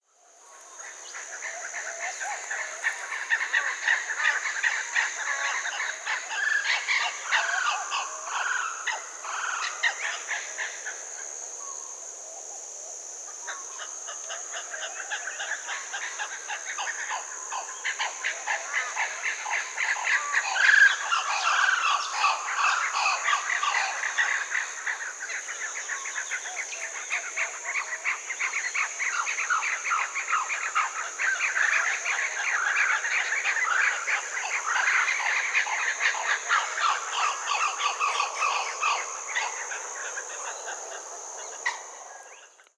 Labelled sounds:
Blue-winged Kookaburra (Dacelo leachii)
- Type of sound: call
- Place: Yarraden, Queensland, Australia
- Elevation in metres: 90
- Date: 2013-07-20 08:30
- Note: Recorded near two waterholes (where Golden-shouldered Parrot is sometimes seen at the end of the dry season...). Recording modified slightly: some high pass filtering (< 400 Hz), a bit of noise removal